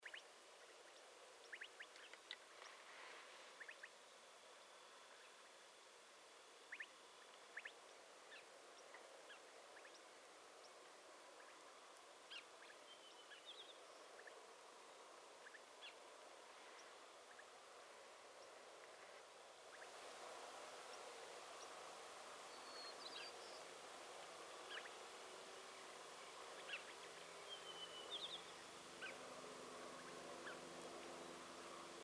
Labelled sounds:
Curve-billed Thrasher (Toxostoma curvirostre)
- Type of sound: call
- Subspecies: palmeri
- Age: adult
- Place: P Ranch Road, south of Safford, Graham County, Arizona, United States
- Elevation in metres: 1000
- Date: 2016-10-14 18:08
- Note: very distant bird, different from ones in next recording; palmeri; P Ranch Rd, which is the Dutch Henry Trailhead access road south of Safford; natural vocalizations; first of two recordings, the second being XC617255, which has other individuals and perhaps this bird again distantly (it is a better recording)